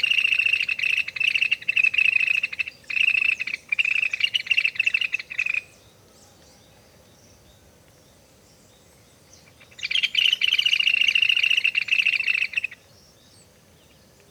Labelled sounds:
Russet-crowned Crake (Rufirallus viridis)
- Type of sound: song